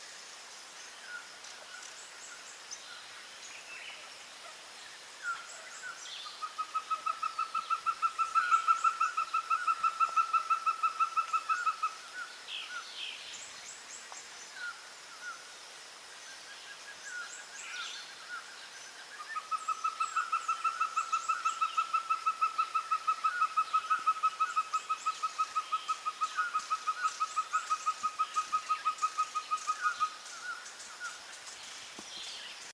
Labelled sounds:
Pacific Pygmy Owl (Glaucidium peruanum)
- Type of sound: song